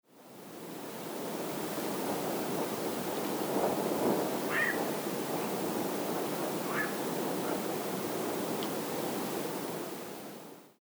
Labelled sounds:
Black-crowned Night Heron (Nycticorax nycticorax)
- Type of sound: nocturnal flight call
- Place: Loxstedt, Niedersachsen, Germany
- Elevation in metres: 10
- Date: 2020-05-02 02:30